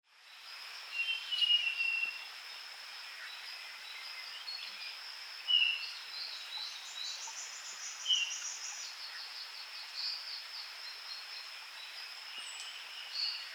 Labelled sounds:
Grey-throated Tit-Flycatcher (Myioparus griseigularis)
- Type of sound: song
- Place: Buhoma, Bwindi Impenetrable Forest, Uganda
- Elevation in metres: 1500
- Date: 2015-03-01 10:59